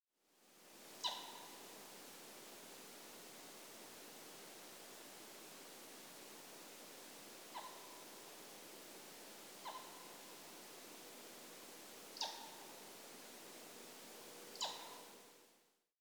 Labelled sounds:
Boreal Owl (Aegolius funereus)
- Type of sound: call
- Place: Le Bousquet, Aude, Occitanie, France
- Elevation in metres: 1600
- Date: 2022-02-12 19:05